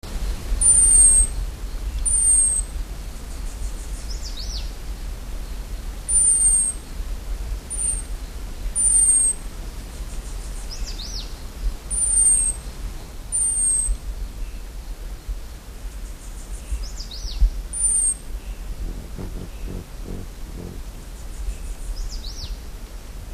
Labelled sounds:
Rufous-throated Sapphire (Hylocharis sapphirina)
- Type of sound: call
- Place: Una Biological Reserve, Bahia, Brazil
- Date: 1998-07-23